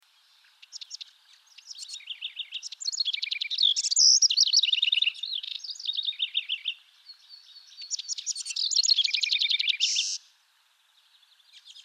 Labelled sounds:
House Wren (Troglodytes aedon)
- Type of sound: call, song
- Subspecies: parkmanii
- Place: Hannagan Meadow region, Greenlee County, Arizona, United States
- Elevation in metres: 2600
- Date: 2019-05-31 05:38